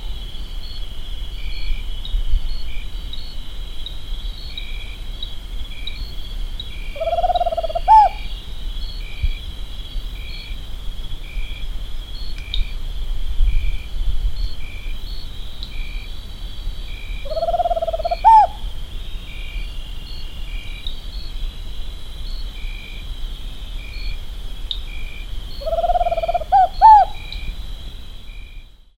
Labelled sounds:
Tropical Screech Owl (Megascops choliba)
- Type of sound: Song